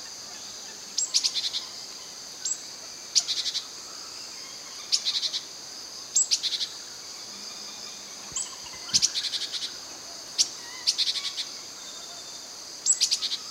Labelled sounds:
Cinereous Tit (Parus cinereus)
- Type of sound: call